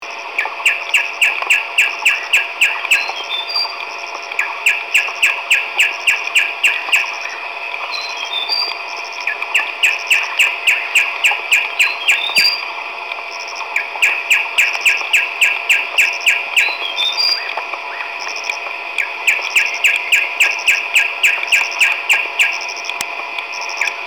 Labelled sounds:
Pin-striped Tit-Babbler (Mixornis gularis)
- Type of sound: song
- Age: adult
- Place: Paletwa (near Samee), Mindat, Chin State, Myanmar
- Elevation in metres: 110
- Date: 2012-11-16 13:00